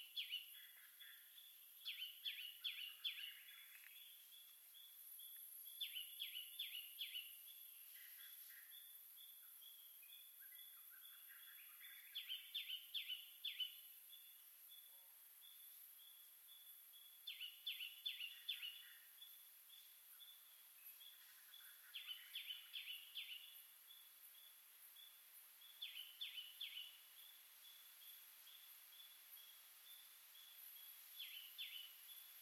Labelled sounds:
Long-billed Forest Warbler (Artisornis moreaui)
- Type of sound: song